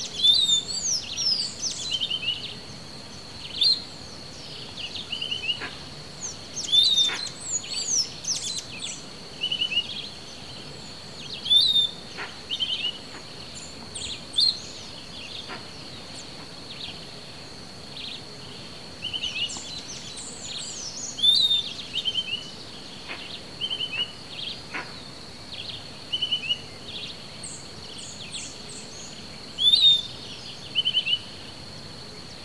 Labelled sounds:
Piratic Flycatcher (Legatus leucophaius)
- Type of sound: song